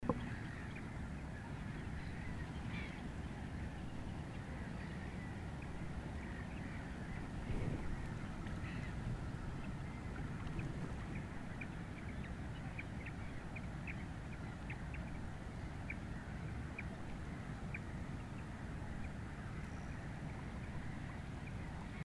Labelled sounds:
Silvery Grebe (Podiceps occipitalis)
- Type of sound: call
- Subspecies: occipitalis
- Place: Lagunas Sanitarias de General Pico, Maraco, La Pampa, Argentina
- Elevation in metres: 120
- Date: 2011-11-09 16:55